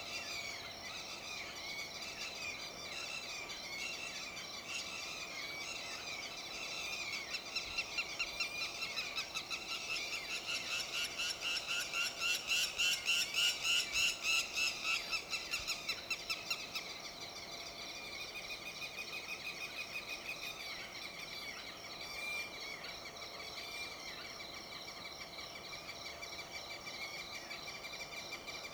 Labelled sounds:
Red-wattled Lapwing (Vanellus indicus)
- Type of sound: alarm call